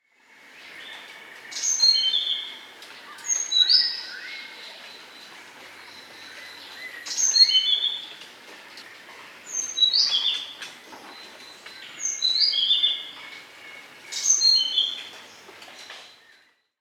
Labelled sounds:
Indochinese Blue Flycatcher (Cyornis sumatrensis)
- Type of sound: song
- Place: Kaeng Krachan National Park, Ban Krang, KM 15-18, Phetchaburi, Thailand
- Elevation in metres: 320
- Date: 2017-12-11 07:30